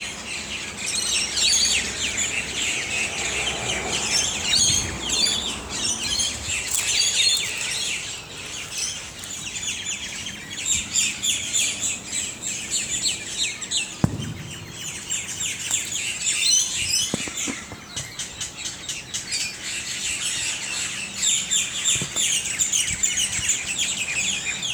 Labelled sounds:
Common Myna (Acridotheres tristis)
- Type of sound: call, song
- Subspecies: tristis
- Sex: female, male
- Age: adult
- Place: Rosebery, Council of the City of Sydney, New South Wales, Australia
- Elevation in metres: 20
- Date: 2020-04-17 14:00